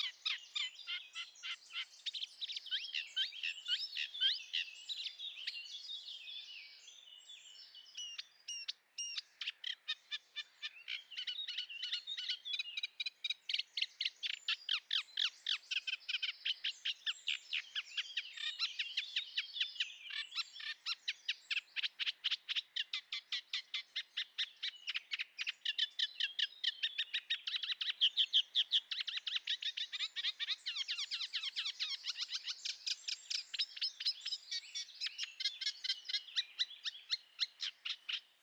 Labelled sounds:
Eurasian Reed Warbler (Acrocephalus scirpaceus)
- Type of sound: song